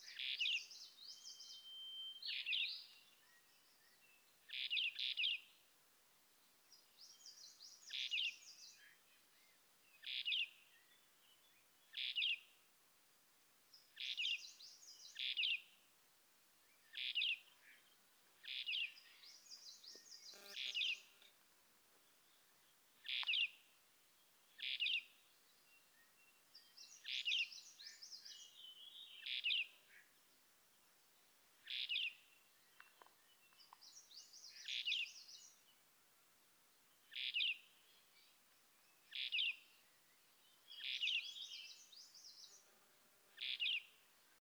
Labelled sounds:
Brown Bullfinch (Pyrrhula nipalensis)
- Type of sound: call